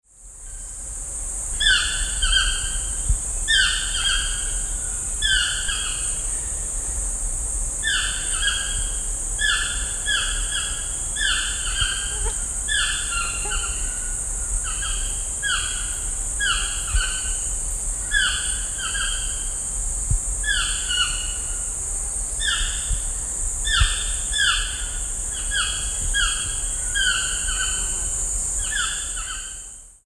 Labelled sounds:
Yellow-throated Toucan (Ramphastos ambiguus)
- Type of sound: song
- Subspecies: swainsonii
- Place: Esmeraldas: Playa de Oro, foothill zone ca. 7 km E of village, Río Santiago, Ecuador
- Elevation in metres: 150
- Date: 1997-06-08